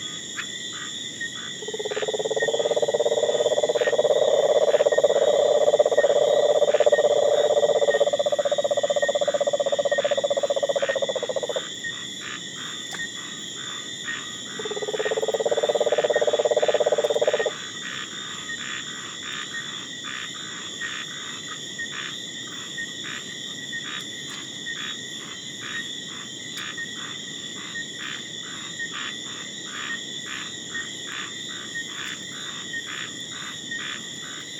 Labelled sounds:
Marine Toad (Rhinella marina)
- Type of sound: advertisement call
- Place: Dauphin, St Lucia
- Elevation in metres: 10
- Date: 2005-07-14 19:30